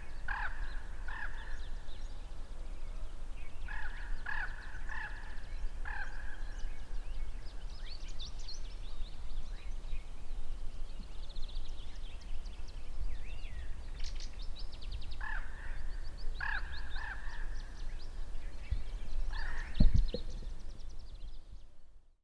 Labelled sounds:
Fan-tailed Raven (Corvus rhipidurus)
- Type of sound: flight call